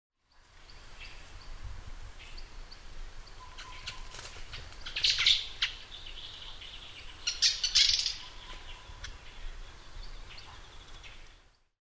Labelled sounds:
Malagasy Bulbul (Hypsipetes madagascariensis)
- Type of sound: call
- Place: Andasibe-Mantadia National Park, Toamasina, Madagascar
- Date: 2012-10-26 11:00